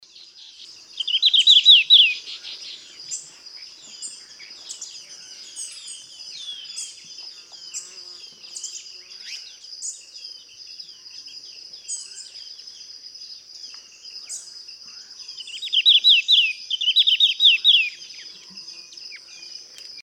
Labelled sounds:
Red-capped Crombec (Sylvietta ruficapilla)
- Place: Mutinondo Wilderness, Northern Province, Zambia
- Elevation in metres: 1500
- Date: 2021-12-21